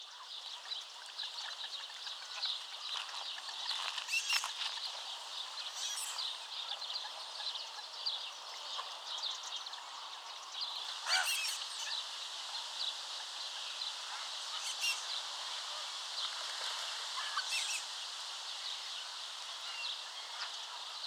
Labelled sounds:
Marbled Duck (Marmaronetta angustirostris)